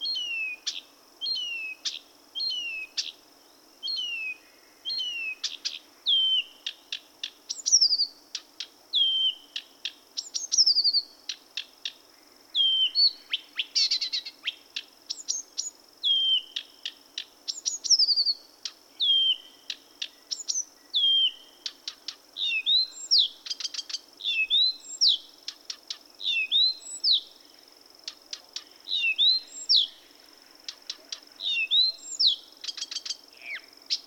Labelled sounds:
Blyth's Reed Warbler (Acrocephalus dumetorum)